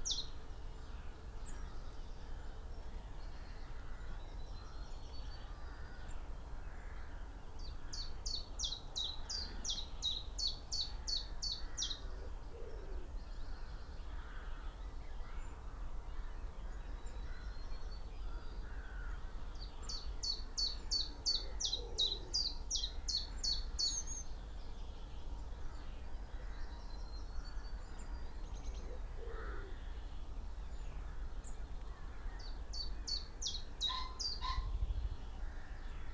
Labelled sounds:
Carrion Crow (Corvus corone)